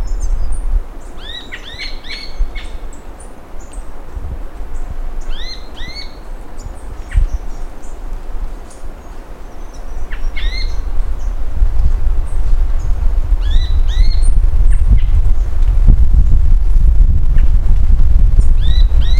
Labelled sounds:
Rufous Spinetail (Synallaxis unirufa)
- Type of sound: song